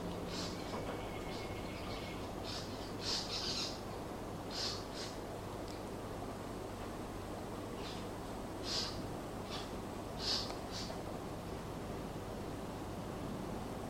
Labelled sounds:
Spectacled Monarch (Symposiachrus trivirgatus)
- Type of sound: call
- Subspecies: melanorrhous
- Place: Cassowary House, Kuranda, Queensland, Australia
- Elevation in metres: 360
- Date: 2015-04-19 13:30
- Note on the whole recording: Calling in foliage close to house, two calls here, the dry, scolding "schh" and the disyllabic up slurred "schwee schwee" near the end